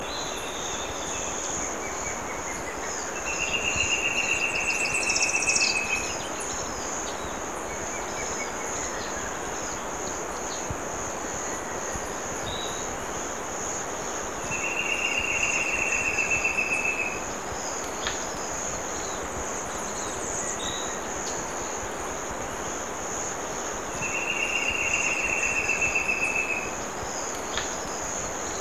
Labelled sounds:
Western Fire-eye (Pyriglena maura)
- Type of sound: song
- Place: Manu Andean Slope, Cuzco, Peru
- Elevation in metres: 1000
- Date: 1995-06-27 10:00
- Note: ID certainty 100%. (Archiv. tape 30 side B track 13 seq. A)